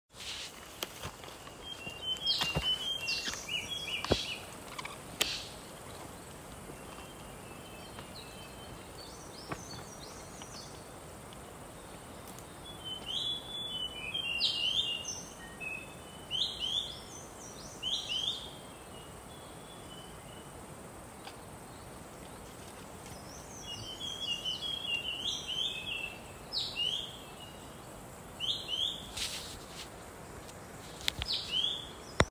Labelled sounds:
Chinese Blue Flycatcher (Cyornis glaucicomans)
- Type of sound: song
- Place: Longcanggou, Ya'an, Sichuan, China
- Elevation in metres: 1400
- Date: 2022-07-02 09:00